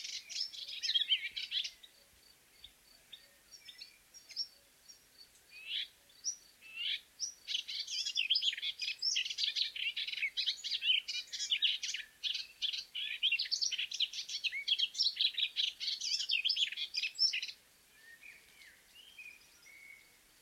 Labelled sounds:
Melodious Warbler (Hippolais polyglotta)
- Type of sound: song